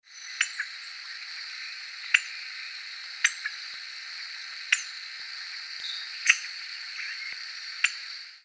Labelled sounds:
Robust Woodpecker (Campephilus robustus)
- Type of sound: call
- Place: Ocampos, San Rafael, Itapua, Paraguay
- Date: 2001-10-19